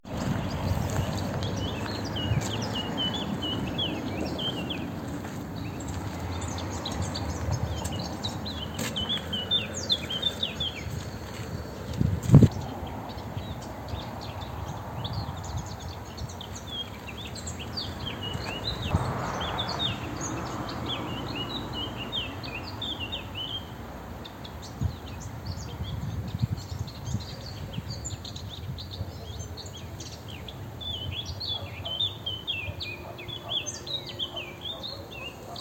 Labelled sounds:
Eurasian Blackcap (Sylvia atricapilla)
- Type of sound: song
- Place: Soto del Real, Spain
- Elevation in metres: 900
- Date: 2020-02-13 18:19